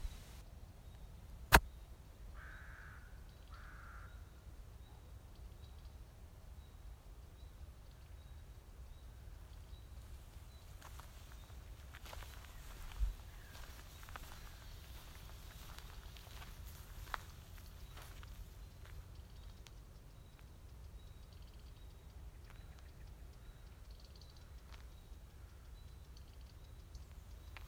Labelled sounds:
Black Redstart (Phoenicurus ochruros)
- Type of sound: call
- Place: Riserva Naturale dell'Insugherata, Roma, Lazio, Italy
- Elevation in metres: 80
- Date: 2018-09-09 8:30